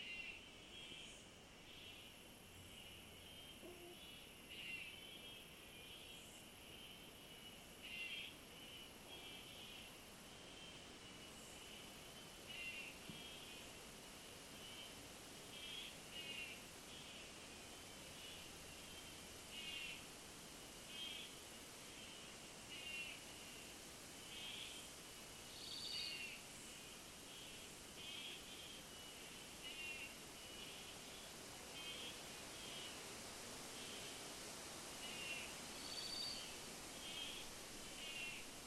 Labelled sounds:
Rufous Owl (Ninox rufa)